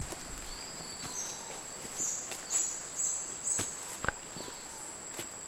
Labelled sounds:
Yellow-margined Flatbill (Tolmomyias flavotectus)
- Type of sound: song
- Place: La Chocoana, Guachalito, Nuquí, Chocó, Colombia
- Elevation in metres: 30
- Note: In forest. This bird not seen but others of this species were at the site